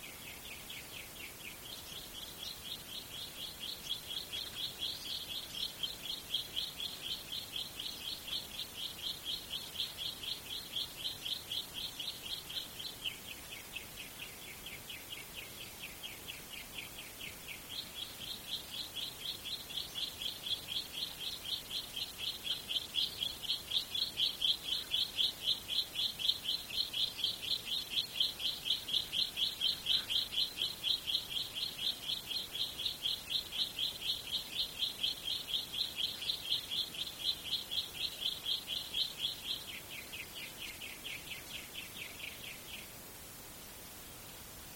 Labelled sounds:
Grey-breasted Spiderhunter (Arachnothera modesta)